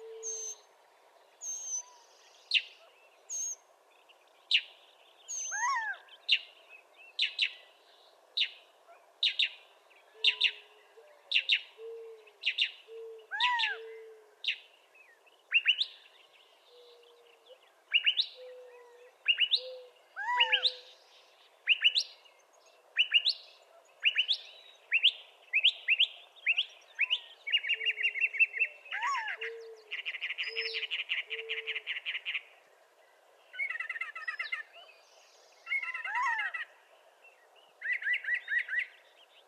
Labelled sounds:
Northern Mockingbird (Mimus polyglottos)
- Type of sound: song